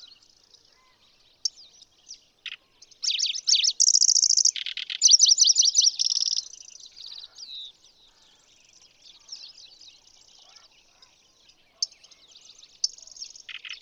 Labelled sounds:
Pallas's Grasshopper Warbler (Helopsaltes certhiola)
- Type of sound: song